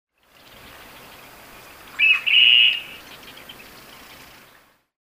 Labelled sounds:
Western Grebe (Aechmophorus occidentalis)
- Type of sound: song
- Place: Finney Lake, Calipatria, Imperial County, California, United States
- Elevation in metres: -50
- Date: 2018-01-31 15:33
- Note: both Clark's and Western Grebes present, ID'd by song